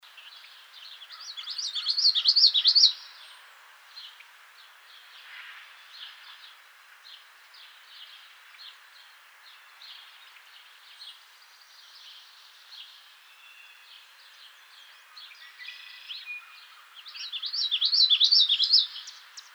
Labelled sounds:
Common Yellowthroat (Geothlypis trichas)
- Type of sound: song
- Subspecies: campicola
- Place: Maxwell Lake, Hinton, Alberta, Canada
- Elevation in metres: 1100
- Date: 2014-06-13 07:50
- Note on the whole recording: Individual No 2 recorded here today; isolated pockets of usefulness: a few songs early, a nice rattle at 1:08, a few OK calls toward the end